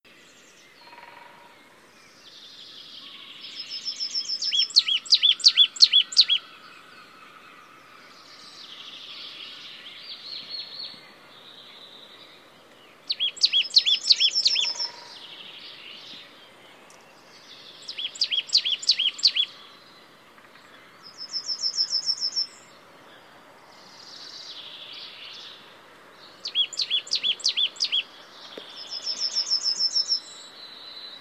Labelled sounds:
Marsh Tit (Poecile palustris)
- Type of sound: song
- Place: Hjälstaviken, Enköping, Sweden
- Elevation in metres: 0
- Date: 2015-04-11 09:00
- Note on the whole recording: SNR 52dB(ISO/ITU) Obs på Artportalen